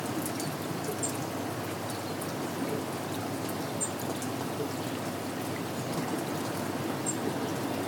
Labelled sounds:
European Robin (Erithacus rubecula)
- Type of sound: call
- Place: Home, Highland Council, Scotland, United Kingdom
- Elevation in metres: 70
- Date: 2020-06-06 13:30
- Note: Recorder left at the back door to pick up any birds around the area